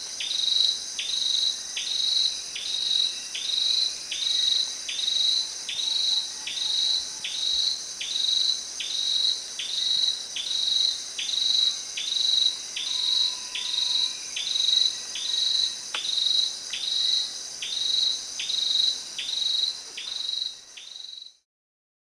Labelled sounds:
Dark-necked Tailorbird (Orthotomus atrogularis)
- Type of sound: song